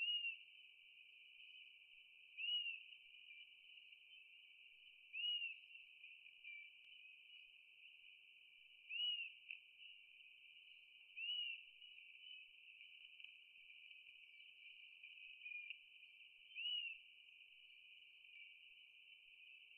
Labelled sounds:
Chilean Elaenia (Elaenia chilensis)
- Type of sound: call